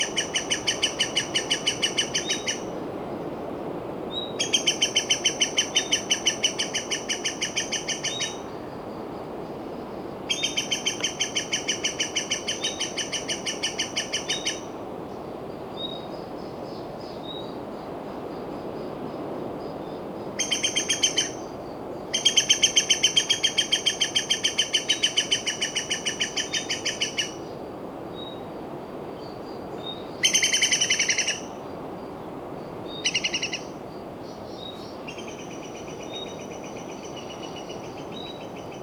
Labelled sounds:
Iberian Green Woodpecker (Picus sharpei)
- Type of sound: alarm call
- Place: Vila Nova de Cacela (near Tavira), Vila Real de Santo António, Faro, Portugal
- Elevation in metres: 0
- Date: 2019-05-29 20:57